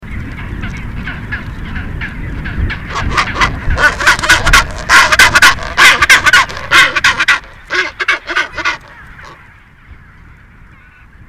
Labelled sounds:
Chinstrap Penguin (Pygoscelis antarcticus)
- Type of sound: call
- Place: Deception Island, Antarctica
- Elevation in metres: 20
- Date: 2015-12-16 10:00